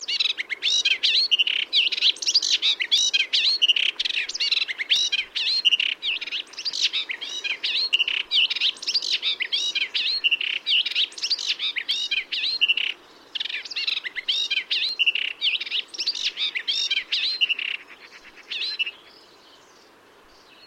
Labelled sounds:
Melodious Warbler (Hippolais polyglotta)
- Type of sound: song
- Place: Lespignan, France
- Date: 2012-05-27